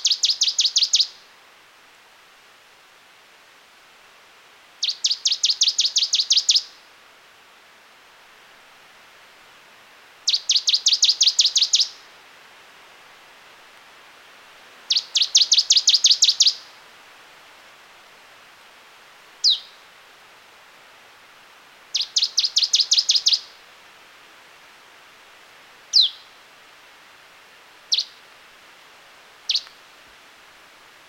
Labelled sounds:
Rufescent Prinia (Prinia rufescens)
- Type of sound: song